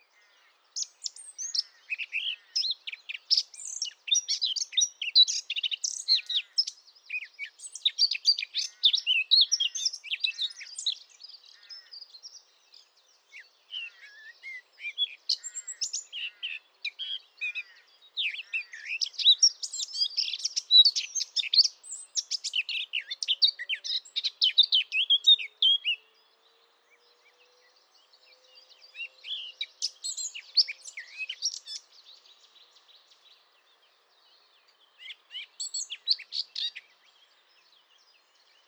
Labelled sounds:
Eurasian Blackcap (Sylvia atricapilla)
- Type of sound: song